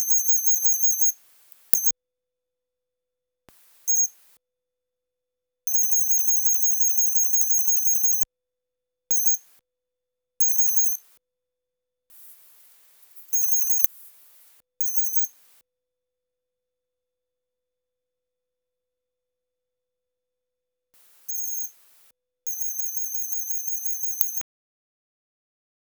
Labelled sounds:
Silver-Bell Cricket (Gryllodinus kerkennensis)
- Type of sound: calling song
- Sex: male
- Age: adult
- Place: Akrotiri Salt marsh, 2001-07-24, Cyprus
- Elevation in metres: 2
- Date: 2001-07-29 22:05
- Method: studio recording
- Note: specimen A, via batdetector 40kHz, 25°C